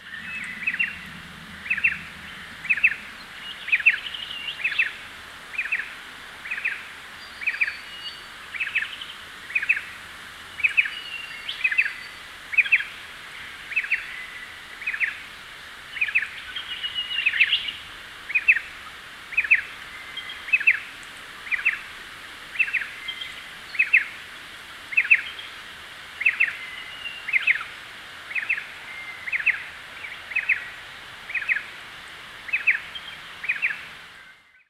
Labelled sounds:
Striated Pardalote (Pardalotus striatus)
- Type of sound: song
- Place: Wog Wog, New South Wales, Australia
- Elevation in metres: 700
- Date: 2014-10-03 08:00